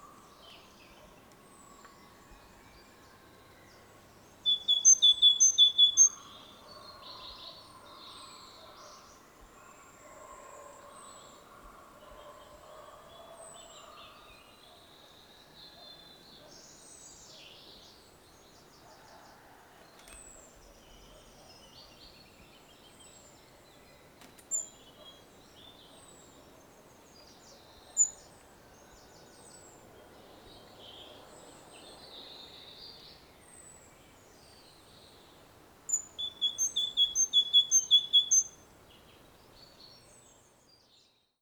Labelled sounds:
Great Tit (Parus major)